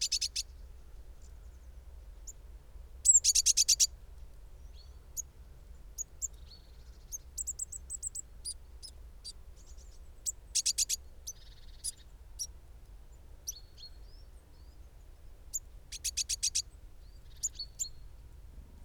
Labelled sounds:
Eurasian Blue Tit (Cyanistes caeruleus)
- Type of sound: call